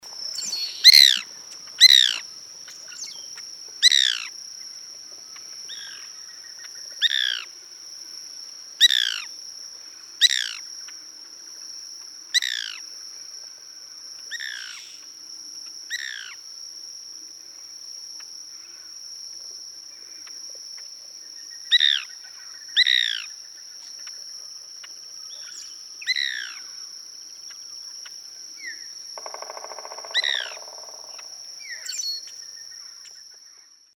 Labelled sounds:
White Woodpecker (Melanerpes candidus)
- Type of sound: call
- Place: Aquidauana. Fazenda Aguapé, Brazil
- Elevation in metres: 128
- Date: 2004-07-16 06:38
- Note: Rough pasture, with many low bacuri palms, beside gallery forest. Several birds, beside a cattle feeding trough and in trees nearby